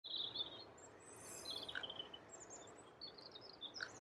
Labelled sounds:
European Robin (Erithacus rubecula)
- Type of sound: song
- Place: Seedorf, Uri, Uri, Switzerland
- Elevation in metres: 440
- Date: 2017-03-14 12:00